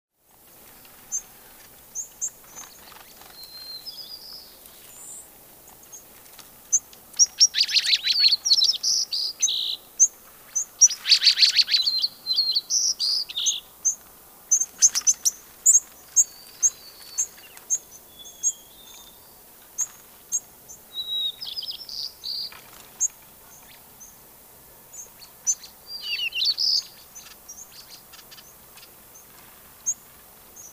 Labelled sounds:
White-crowned Sparrow (Zonotrichia leucophrys)
- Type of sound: call, song
- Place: Dell City and agriculture area, Hudspeth County, Texas, United States
- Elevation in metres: 1100
- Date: 2017-12-21 09:55
- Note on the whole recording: three dozen